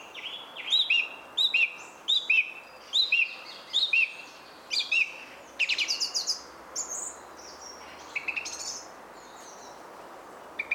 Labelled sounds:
Song Thrush (Turdus philomelos)
- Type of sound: song
- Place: Mill Meadows Nature Reserve (near Billericay), Essex, England, United Kingdom
- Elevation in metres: 80
- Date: 2019-01-01 08:00
- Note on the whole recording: The bird was singing from a position close to the top of a tree. Some editing to remove the worst of the road noise